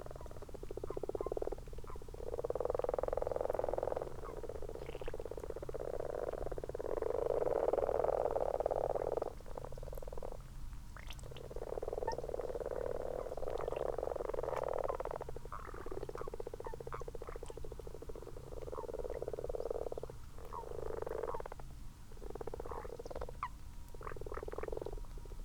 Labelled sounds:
Common Frog (Rana temporaria)
- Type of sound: advertisement call